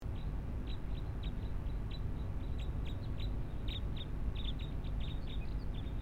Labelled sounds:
Red Crossbill (Loxia curvirostra)
- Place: Arrondissement de Lisieux (near Petiville), Calvados, Normandie, France
- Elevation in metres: 20
- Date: 2023-09-27 14:00